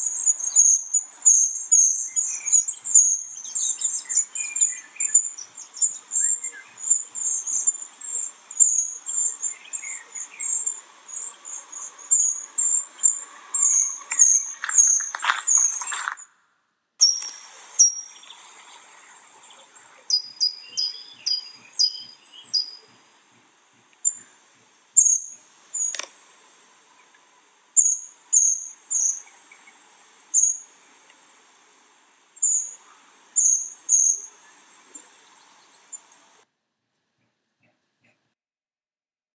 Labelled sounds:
Short-toed Treecreeper (Certhia brachydactyla)